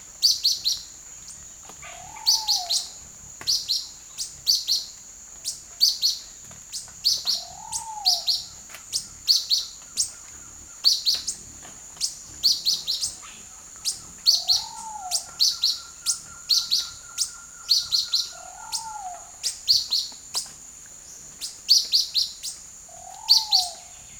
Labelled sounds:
Spot-backed Antbird (Hylophylax naevius)
- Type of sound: call